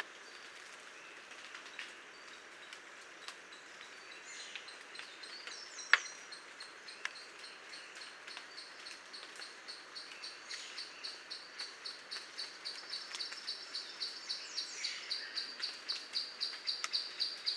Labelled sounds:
Plain-winged Woodcreeper (Dendrocincla turdina)
- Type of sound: song